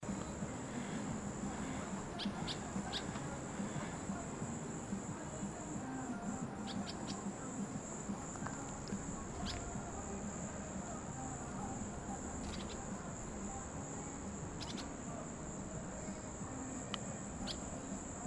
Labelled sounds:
Dark-capped Bulbul (Pycnonotus tricolor)
- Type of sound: call, song
- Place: Star Hotel, Juba, South Sudan
- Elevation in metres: 460
- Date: 2013-04-05 07:00